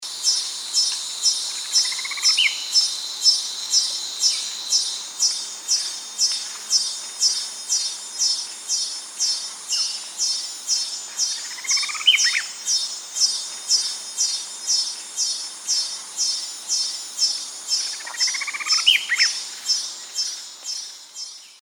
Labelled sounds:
Greyish Mourner (Rhytipterna simplex)
- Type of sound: song
- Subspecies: simplex
- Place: Estação Ecológica de Murici, Alagoas, Brazil
- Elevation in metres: 550
- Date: 2001-11-12 12:58
- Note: Humid forest. In canopy of an emergent, c. 40 m above the ground